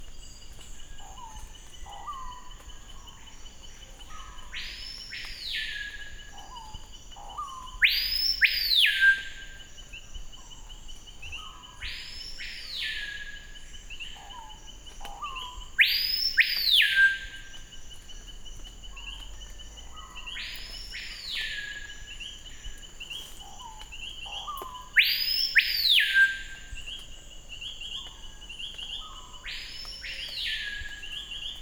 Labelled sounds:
Screaming Piha (Lipaugus vociferans)
- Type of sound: song
- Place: Boven Suriname, Sipaliwini, Suriname
- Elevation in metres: 80
- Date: 2017-12-08 08:05
- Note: Duetting males